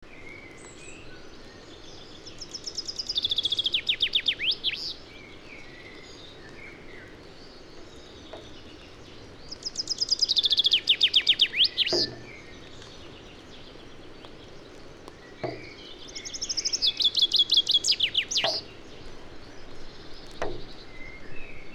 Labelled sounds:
Common Chaffinch (Fringilla coelebs)
- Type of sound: song
- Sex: male
- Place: Stepantsminda, Mtskheta-Mtianeti, Georgia
- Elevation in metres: 1900
- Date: 2009-05-28 10:00